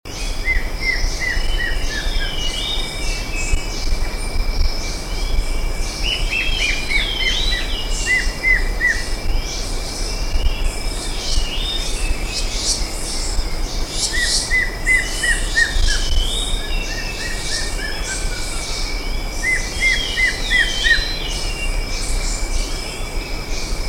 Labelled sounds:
White-streaked Antvireo (Dysithamnus leucostictus)
- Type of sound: song
- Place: Territorio Kofán, Cuenca alta de los ríos Rumiyaco y Ranchería-Maloca Taita Querubín, Colombia
- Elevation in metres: 800
- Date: 1998-01-09